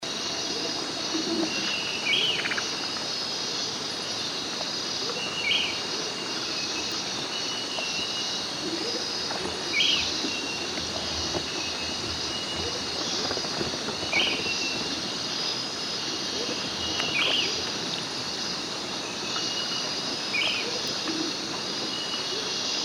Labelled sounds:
Short-crested Flycatcher (Myiarchus ferox)
- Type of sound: dawn song
- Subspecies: ferox
- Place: Pastaza: Kapawi area, left bank Río Pastaza, Ecuador
- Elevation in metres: 210
- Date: 1996-10-25 05:37